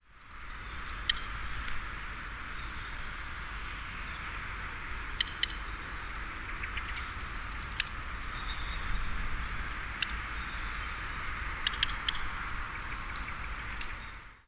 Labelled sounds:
Black Redstart (Phoenicurus ochruros)
- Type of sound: alarm call
- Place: Arrondissement d'Orléans (near Chécy), Loiret, Centre-Val de Loire, France
- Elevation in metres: 110
- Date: 2022-11-03 07:30